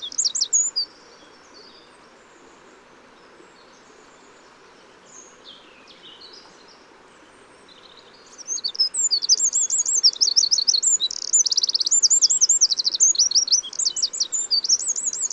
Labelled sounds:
Eurasian Wren (Troglodytes troglodytes)
- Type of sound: song